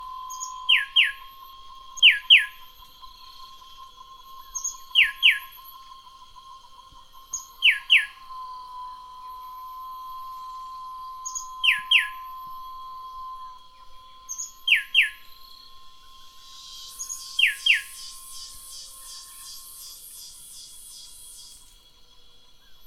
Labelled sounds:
Buff-breasted Wren (Cantorchilus leucotis)
- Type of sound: call, song
- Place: Vitória do Xingu, Pará, Brazil
- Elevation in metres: 130
- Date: 2021-11-06 05:30